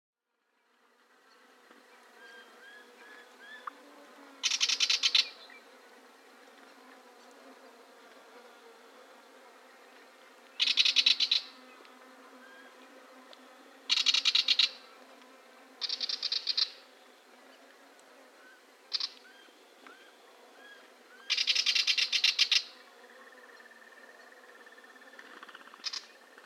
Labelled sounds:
Willie Wagtail (Rhipidura leucophrys)
- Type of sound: call
- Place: White Cliffs, Central Darling Shire Council, New South Wales, Australia
- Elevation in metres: 160
- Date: 2020-08-31 18:30